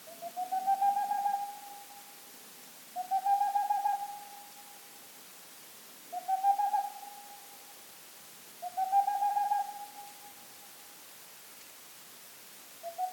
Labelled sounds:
Boreal Owl (Aegolius funereus)
- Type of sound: song